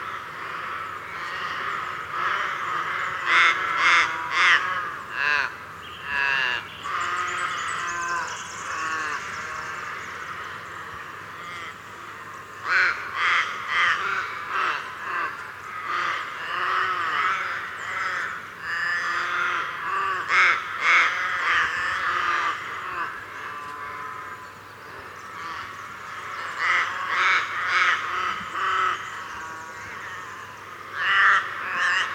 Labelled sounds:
Forest Raven (Corvus tasmanicus)
- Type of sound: call